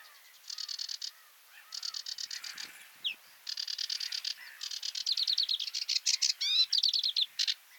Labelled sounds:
Sedge Warbler (Acrocephalus schoenobaenus)
- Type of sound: song
- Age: adult
- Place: Le Crotoy, Somme, Hauts-de-France, France
- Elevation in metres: 10
- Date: 2021-04-08 09:30